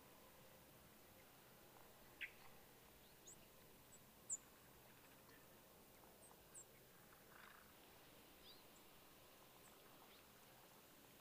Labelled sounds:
Western Meadowlark (Sturnella neglecta)
- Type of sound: song